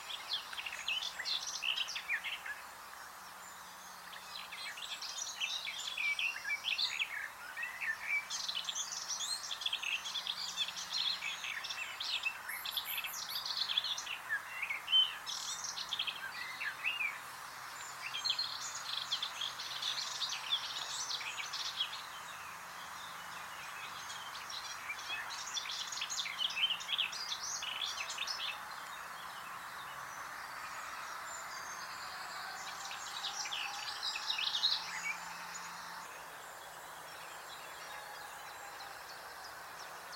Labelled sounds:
Garden Warbler (Sylvia borin)
- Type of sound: song
- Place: Genneper Parken, Eindhoven, Noord-Brabant, Netherlands
- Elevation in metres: 20
- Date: 2020-06-23 08:48